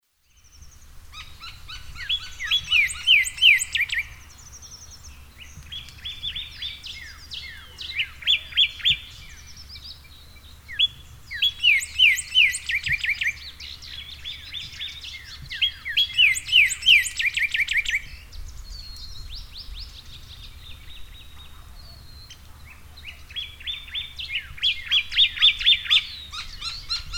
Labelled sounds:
Northern Cardinal (Cardinalis cardinalis)
- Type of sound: song
- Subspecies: superbus
- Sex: male
- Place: Tanque Verde Wash at Wentworth Rd., Tucson, Pima County, Arizona, United States
- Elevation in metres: 800
- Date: 2021-03-14 10:27
- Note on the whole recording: Song from SY male with dull grayish back, wings, and tail. Adult male countersinging in the background